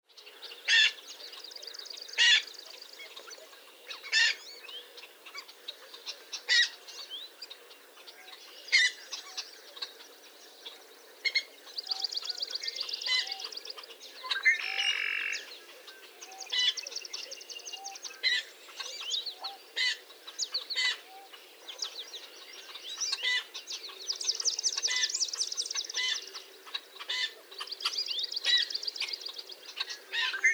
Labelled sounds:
Virginia Rail (Rallus limicola)
- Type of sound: alarm call
- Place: Baie-du-Febvre, Nicolet-Yamaska, Québec, Canada
- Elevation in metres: 10
- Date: 2016-06-18 08:38